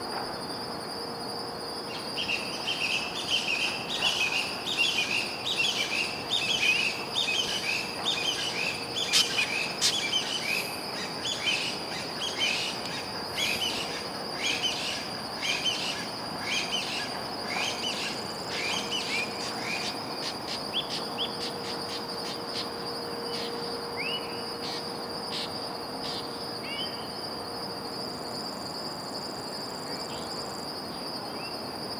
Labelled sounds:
Taiwan Bamboo Partridge (Bambusicola sonorivox)
- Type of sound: song
- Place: Xinshi District, Tainan City, Taiwan
- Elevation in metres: 40
- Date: 2019-03-24 18:25
- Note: Typical song. Edited: High pass 245Hz, 20db/decade; Amplify 30db. Olympus LS-14